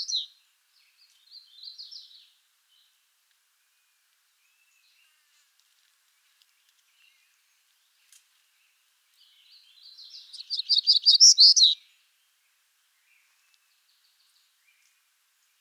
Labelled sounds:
Black-throated Grey Warbler (Setophaga nigrescens)
- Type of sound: song